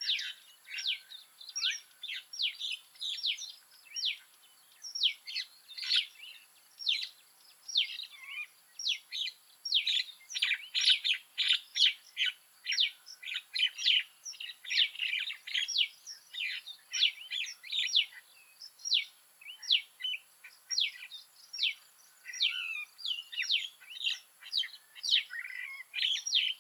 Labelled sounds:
Great Myna (Acridotheres grandis)
- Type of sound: song